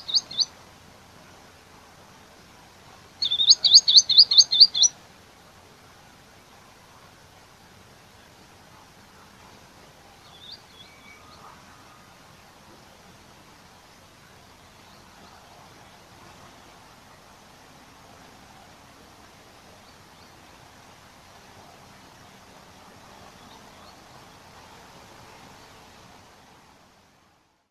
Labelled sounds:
Green Sandpiper (Tringa ochropus)
- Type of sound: flight call